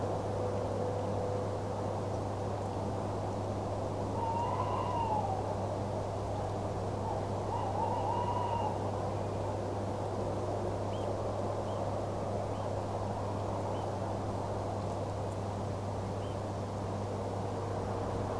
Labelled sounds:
Tawny Owl (Strix aluco)
- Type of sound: anthropogenic, call, song
- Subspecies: sylvatica
- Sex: female, male
- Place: Stratford-on-Avon District (near Earlswood), Warwickshire, England, United Kingdom
- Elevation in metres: 140
- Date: 2022-04-14 02:30
- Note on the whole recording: The hooting calls of two males and the 'Oystercatcher' like soliciting calls of a female were recorded from a suburban garden in the village of Earlswood. The birds have previously bred within half a mile of the recording location